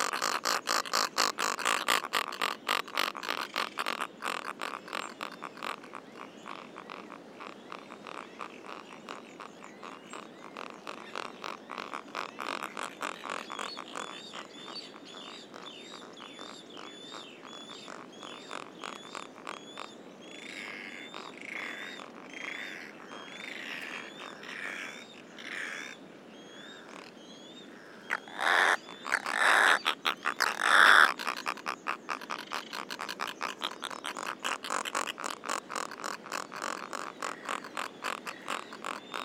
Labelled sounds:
Brown Noddy (Anous stolidus)
- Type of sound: call
- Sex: female, male
- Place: Bird Island, Seychelles
- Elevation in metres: 0
- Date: 2018-09-15 15:30
- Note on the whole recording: courtship pair on nest, very close